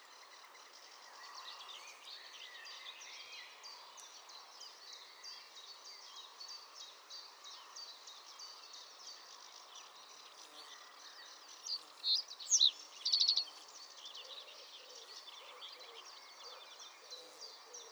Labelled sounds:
Common Reed Bunting (Emberiza schoeniclus)
- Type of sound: song